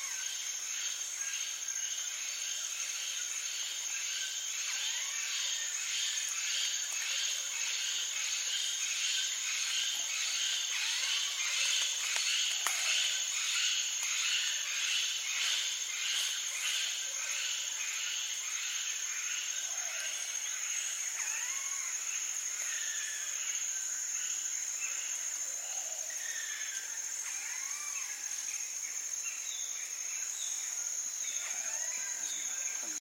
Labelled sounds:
Amazonian Barred Woodcreeper (Dendrocolaptes certhia)
- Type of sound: call